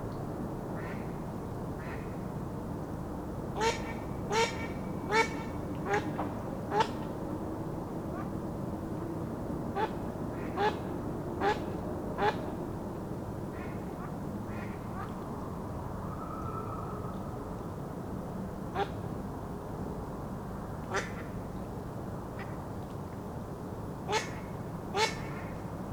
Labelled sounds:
Mallard (Anas platyrhynchos)
- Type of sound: autumn call